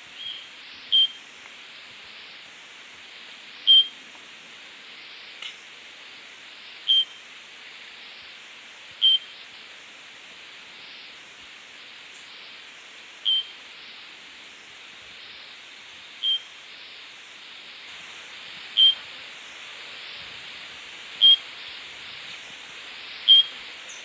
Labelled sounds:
Fiery-capped Manakin (Machaeropterus pyrocephalus)
- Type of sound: song